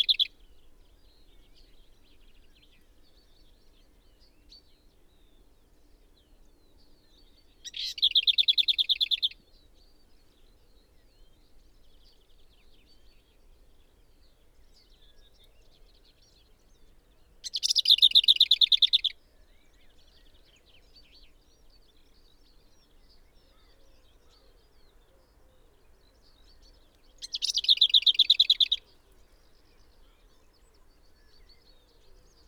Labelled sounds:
Lesser Whitethroat (Curruca curruca)
- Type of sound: song